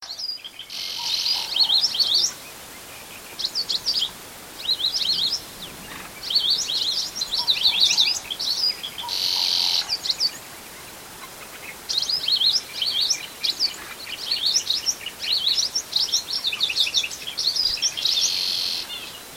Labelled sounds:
Streaky-headed Seedeater (Crithagra gularis)
- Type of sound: song
- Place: Camdeboo National Park (near Graaff-Reinet), Western District, Eastern Cape, South Africa
- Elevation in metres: 950
- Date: 2018-10-11 09:30